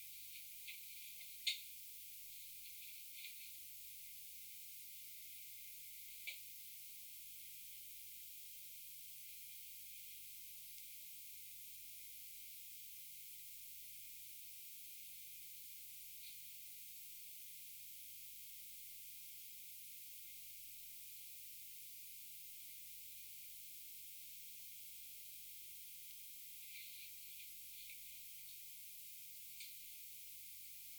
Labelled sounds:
Cyprian Plump Bush-cricket (Isophya mavromoustakisi)
- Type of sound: calling song